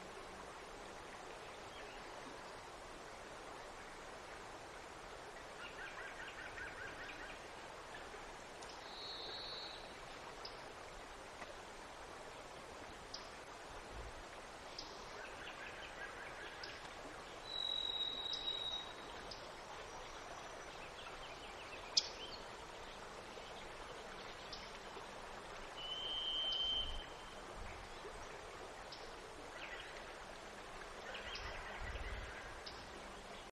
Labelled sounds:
Varied Thrush (Ixoreus naevius)
- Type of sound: song